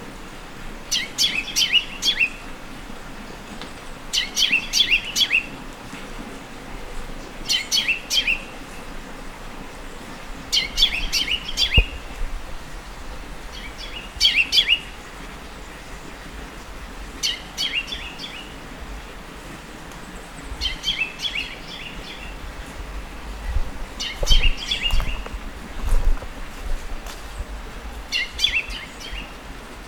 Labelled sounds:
Common Chaffinch (Fringilla coelebs)
- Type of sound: call
- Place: Isla de la Gomera (near Hermigua), Santa Cruz de Tenerife, Canarias, Spain
- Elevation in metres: 950
- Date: 2017-01-17 09:30